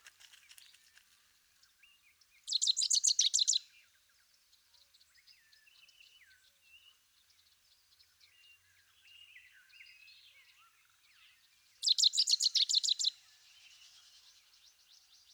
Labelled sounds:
Rufous-crowned Sparrow (Aimophila ruficeps)
- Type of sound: song